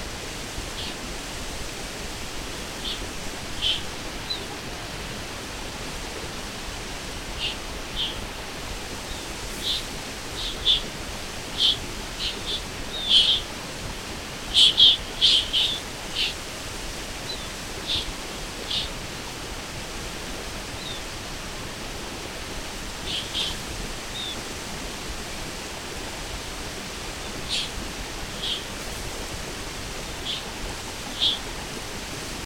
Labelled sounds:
Torrent Duck (Merganetta armata)
- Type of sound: call